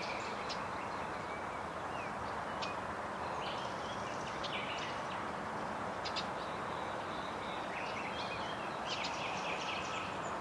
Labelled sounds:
Eurasian Tree Sparrow (Passer montanus)